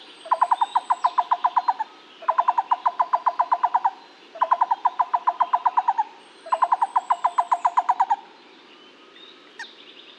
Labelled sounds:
Chinese Barbet (Psilopogon faber)
- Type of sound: song